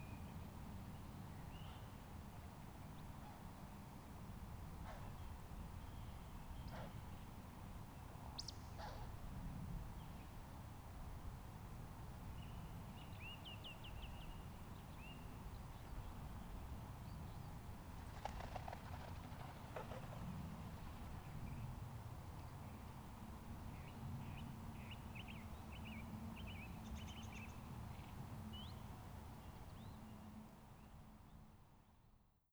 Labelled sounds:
Eurasian Woodcock (Scolopax rusticola)